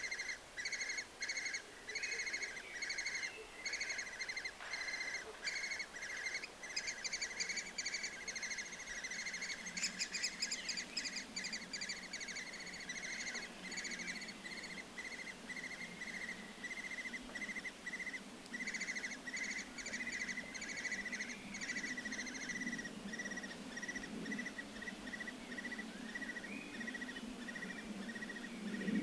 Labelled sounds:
Great Spotted Woodpecker (Dendrocopos major)
- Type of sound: begging call